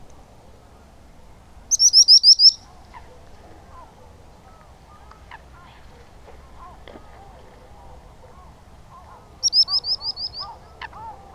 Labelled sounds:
Common Sandpiper (Actitis hypoleucos)
- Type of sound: call
- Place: Deltebre, Tarragona, Catalonia, Spain
- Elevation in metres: 0
- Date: 2024-01-21 18:30